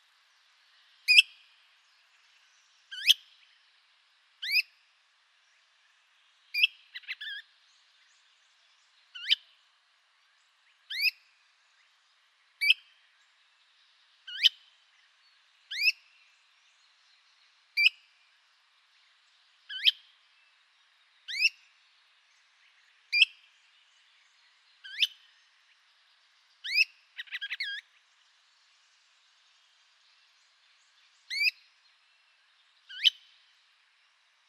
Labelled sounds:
Nutting's Flycatcher (Myiarchus nuttingi)
- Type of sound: dawn song